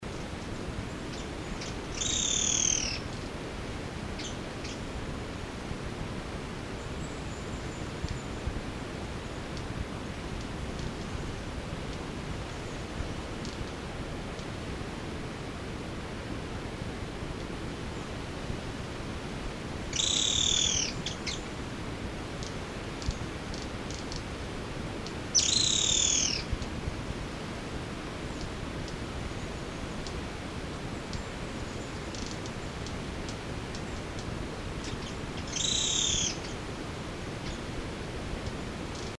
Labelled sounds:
Rufous-headed Pygmy Tyrant (Pseudotriccus ruficeps)
- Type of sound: call
- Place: Napo: pass of Cord. de los Guacamayos, Ecuador
- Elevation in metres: 2300
- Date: 1991-09-04 07:15